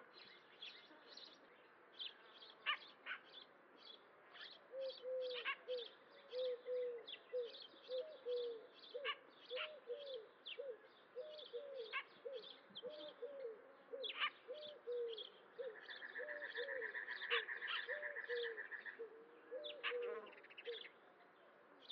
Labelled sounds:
Eurasian Collared Dove (Streptopelia decaocto)